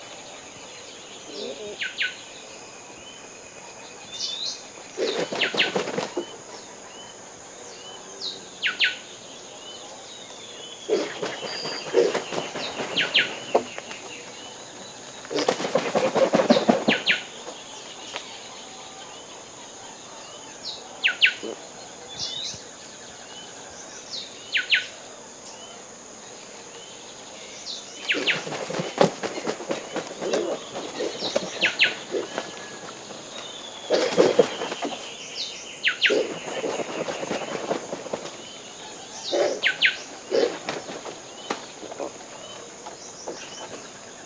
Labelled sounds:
Black Vulture (Coragyps atratus)
- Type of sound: grunts, wing noise
- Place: Canoabo area, Carabobo, Venezuela
- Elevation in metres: 200
- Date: 2002-08-10 08:00
- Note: ID certainty 100%. (Archiv. tape 160 side A track 39 seq. C)